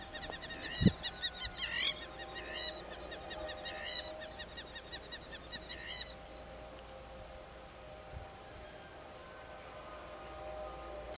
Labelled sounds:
Black-winged Lapwing (Vanellus melanopterus)
- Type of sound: call
- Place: Amahlathi Local Municipality (near Stutterheim), Amatole, Eastern Cape, South Africa
- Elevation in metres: 800
- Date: 2015-06-01 16:30
- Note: Calls produced by a small flock